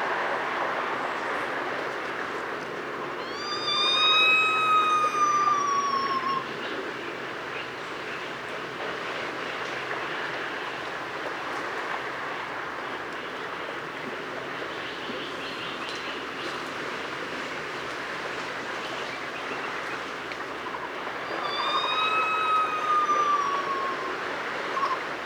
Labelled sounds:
Philippine Megapode (Megapodius cumingii)
- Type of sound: song